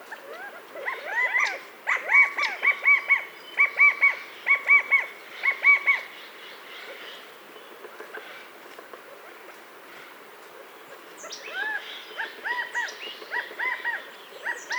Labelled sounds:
California Quail (Callipepla californica)
- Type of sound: call